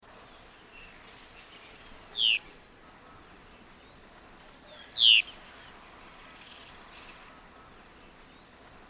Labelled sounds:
White-rumped Monjita (Xolmis velatus)
- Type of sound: call
- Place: Pousada Piuval, Transpantaneira km 12, MT, Brazil
- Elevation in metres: 120
- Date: 2012-10-11 14:00
- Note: natural vocalizations; two calls from one of three birds, perched on a short stem in open savanna